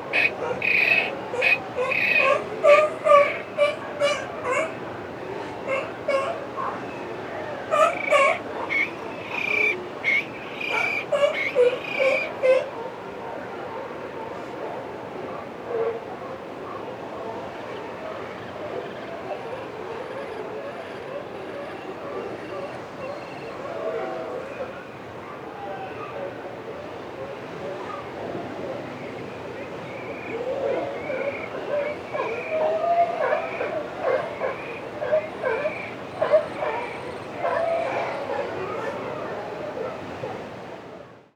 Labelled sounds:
Cassin's Auklet (Ptychoramphus aleuticus)
- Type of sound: song